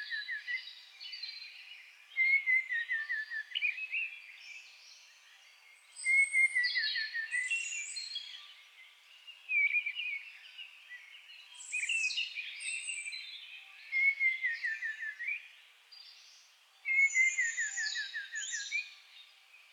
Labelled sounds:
Mistle Thrush (Turdus viscivorus)